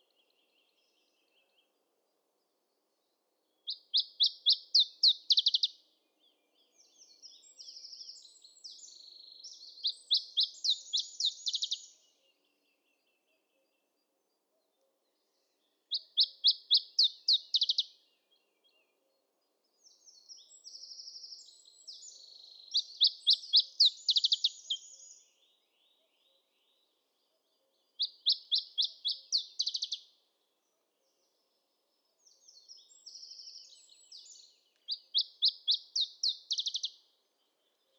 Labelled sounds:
Iberian Chiffchaff (Phylloscopus ibericus)